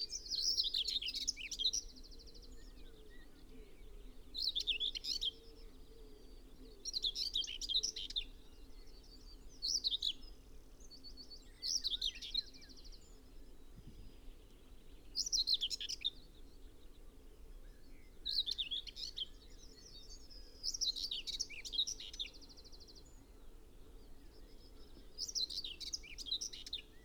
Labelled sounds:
Common Whitethroat (Curruca communis)
- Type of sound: song